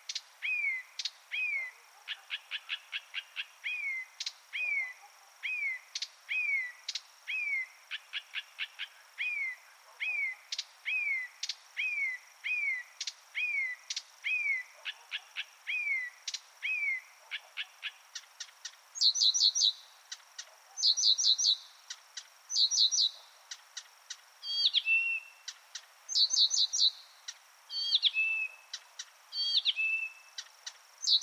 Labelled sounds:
Blyth's Reed Warbler (Acrocephalus dumetorum)
- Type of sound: song